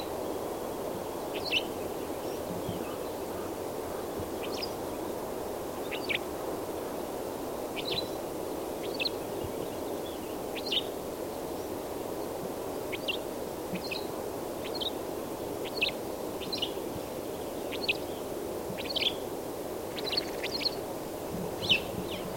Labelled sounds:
Cassin's Finch (Haemorhous cassinii)
- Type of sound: song